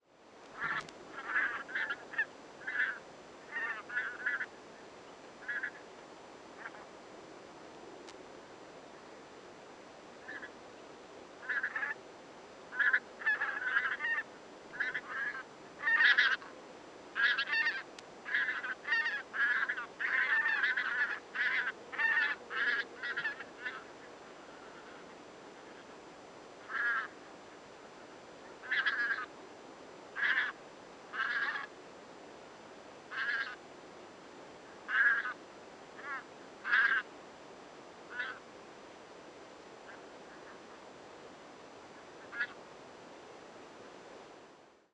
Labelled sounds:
Tundra Bean Goose (Anser serrirostris)
- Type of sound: flight call
- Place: Koljala, Lüganuse parish, Ida-Viru County, Estonia
- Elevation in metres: 50
- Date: 2023-10-05 08:00